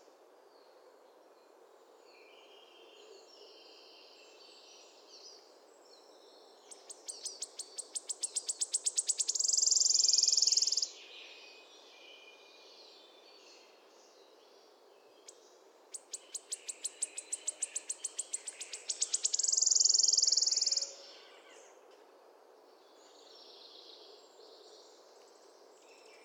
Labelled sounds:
Wood Warbler (Phylloscopus sibilatrix)
- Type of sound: song